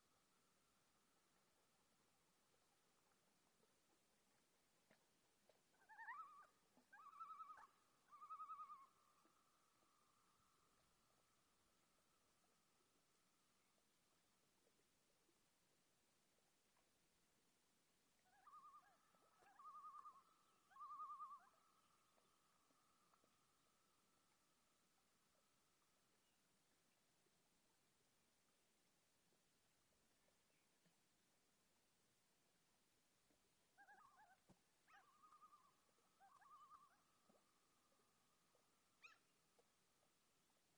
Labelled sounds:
Common Loon (Gavia immer)